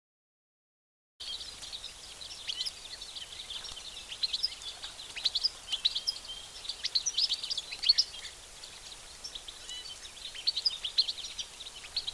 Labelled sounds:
European Goldfinch (Carduelis carduelis)